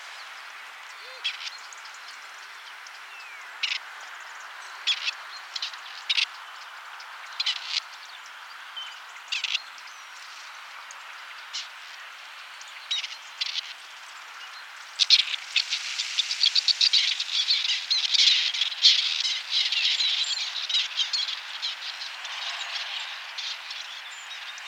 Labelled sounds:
Grey Partridge (Perdix perdix)
- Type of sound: call